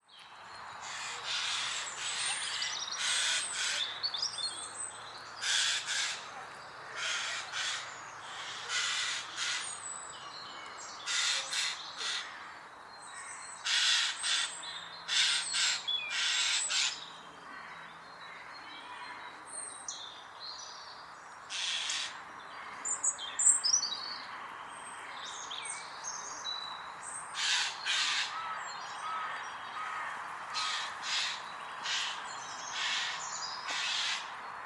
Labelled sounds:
Eurasian Jay (Garrulus glandarius)
- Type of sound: call
- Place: Dommelplantsoen, Eindhoven, Noord-Brabant, Netherlands
- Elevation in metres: 20
- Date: 2020-03-14 09:54